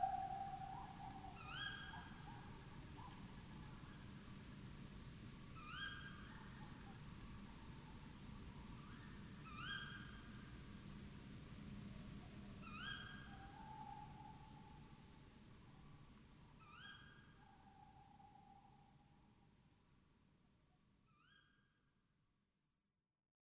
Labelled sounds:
Tawny Owl (Strix aluco)
- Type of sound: call